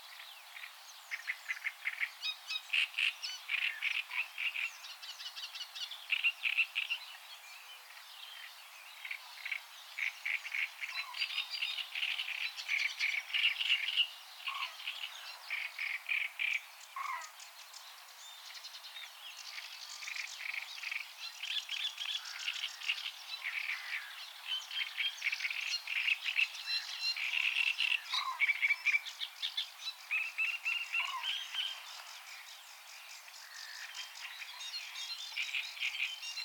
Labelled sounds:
Great Reed Warbler (Acrocephalus arundinaceus)
- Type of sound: song